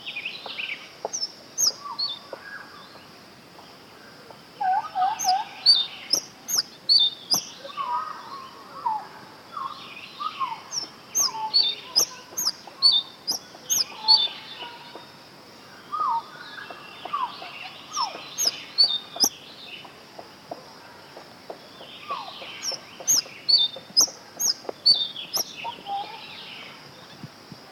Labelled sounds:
Flame-breasted Sunbird (Cinnyris solaris)
- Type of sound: song
- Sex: male
- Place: Kelimutu, Kabupaten Ende, Nusa Tenggara Timur, Indonesia
- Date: 1998-08-25